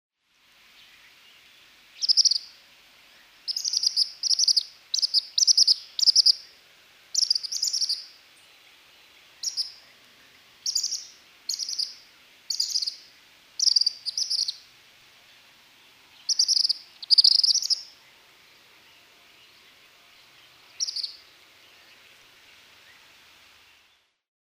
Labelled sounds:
Tropical Kingbird (Tyrannus melancholicus)
- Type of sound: call
- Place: by bridge on Bridge Road, Tubac, Arizona, United States
- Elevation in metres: 950
- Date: 2015-05-05 18:55
- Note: on top of large tree cottonwood tree